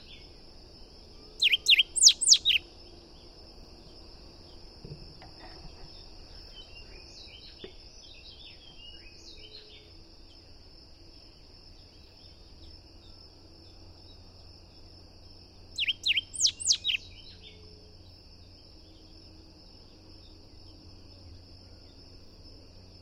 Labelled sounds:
Rusty Sparrow (Aimophila rufescens)
- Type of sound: song
- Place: Cerro San Juan, Ixtaczoquitlan Veracruz., Mexico
- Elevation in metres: 1000
- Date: 2015-07-18 09:00